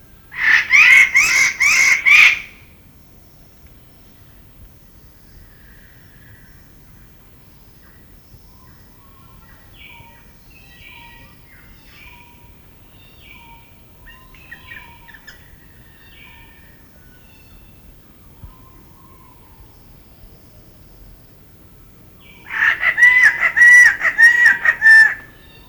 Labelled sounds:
Standardwing (Semioptera wallacii)
- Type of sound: song